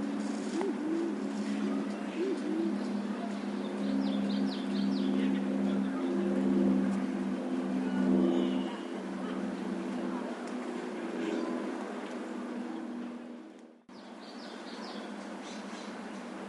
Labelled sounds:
Band-tailed Pigeon (Patagioenas fasciata)
- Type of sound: song